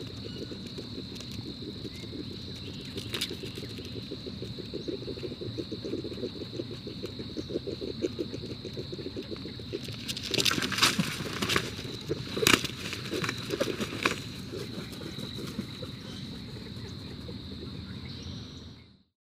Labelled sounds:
Black Vulture (Coragyps atratus)
- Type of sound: call